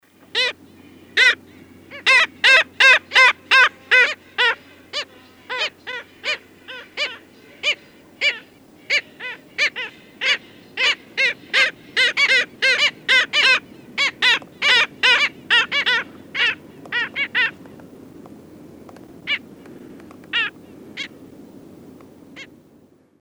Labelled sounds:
Black Skimmer (Rynchops niger)
- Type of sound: flight call
- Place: São Gabriel da Cachoeira, Amazonas, Brazil
- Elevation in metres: 70
- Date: 1998-12-19
- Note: Sand bank in Rio Negro. Two birds defending their nest